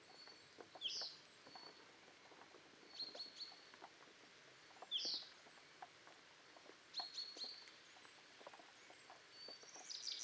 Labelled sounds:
Common Chaffinch (Fringilla coelebs)